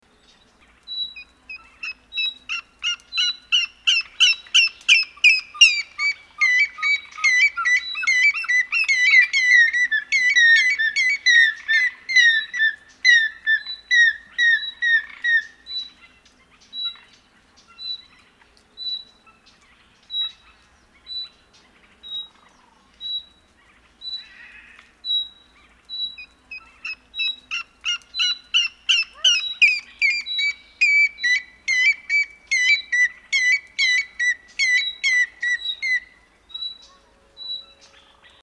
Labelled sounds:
African Grey Hornbill (Lophoceros nasutus)
- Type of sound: song
- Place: Awash National Park, Ethiopia
- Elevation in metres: 1000
- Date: 2014-12-24 09:50
- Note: natural vocalization; song during a display from a pair of birds high in a tall tree in dense riparian forest surrounded by thornscrub